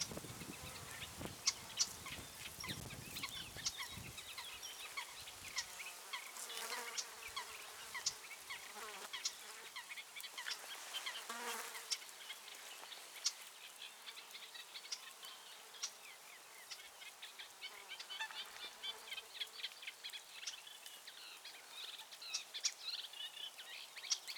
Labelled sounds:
Sedge Warbler (Acrocephalus schoenobaenus)
- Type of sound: call